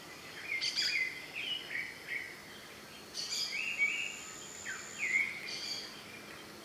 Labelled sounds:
Yellow-chevroned Parakeet (Brotogeris chiriri)
- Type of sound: song
- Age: adult
- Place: Condomínio Mansões do Araguaia - Nova Crixás, Goiás, Brazil
- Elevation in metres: 240
- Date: 2023-10-13 6:14
- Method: in the hand